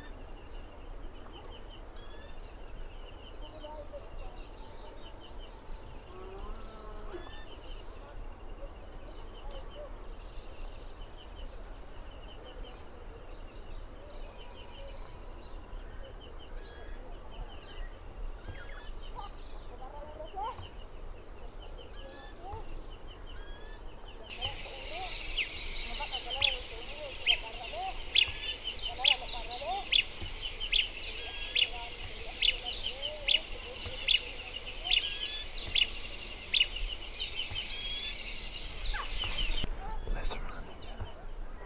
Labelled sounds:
Lesser Honeyguide (Indicator minor)
- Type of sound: song